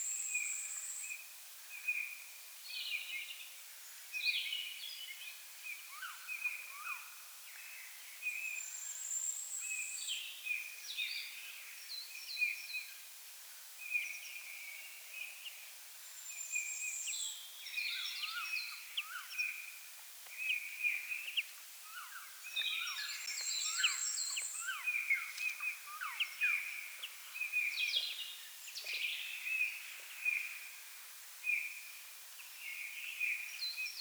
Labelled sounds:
Eurasian Bullfinch (Pyrrhula pyrrhula)